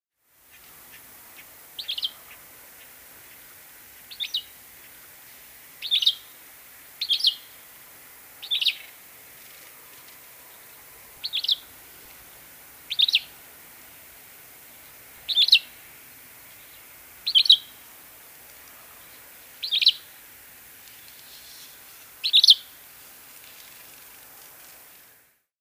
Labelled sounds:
Cassin's Finch (Haemorhous cassinii)
- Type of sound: call
- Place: Mount Laguna area, Cleveland National Forest, San Diego County, California, United States
- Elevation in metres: 1800
- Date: 2018-01-26 12:12